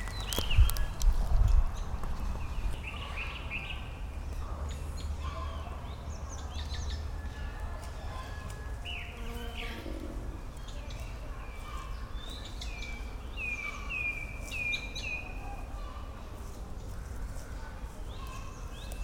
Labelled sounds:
Chinese Blackbird (Turdus mandarinus)
- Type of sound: song